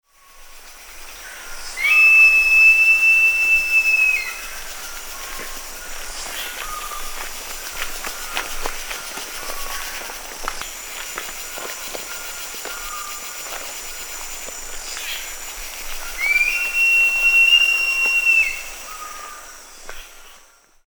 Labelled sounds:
Great Black Hawk (Buteogallus urubitinga)
- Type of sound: chamado
- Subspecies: urubitinga
- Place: Linha C-30, Brazil
- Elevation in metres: 100
- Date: 2018-07-07 11:10